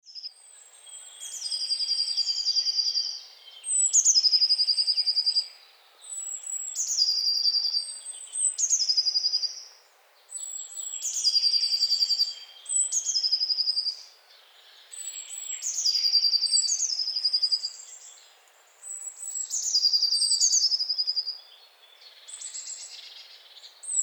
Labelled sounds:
Eurasian Blue Tit (Cyanistes caeruleus)
- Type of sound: call, song
- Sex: female, male
- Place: Gmina Dzierzgowo (near Szumsk), mławski, mazowieckie, Poland
- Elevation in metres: 170
- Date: 2016-04-26 07:30
- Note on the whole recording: Two males and one female - conflict